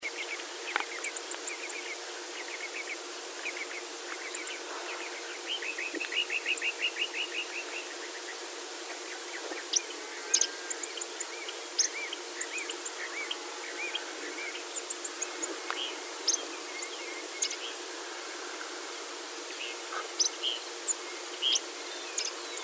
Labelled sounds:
Botteri's Sparrow (Peucaea botterii)
- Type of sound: subsong
- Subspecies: arizonae
- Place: Near Dos Cabezas Mts, Co., Arizona, United States
- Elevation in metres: 1500
- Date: 1990-07-09
- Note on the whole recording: 'Build-up' to song, but never quite gets there. Probably response to playback. Desert grassland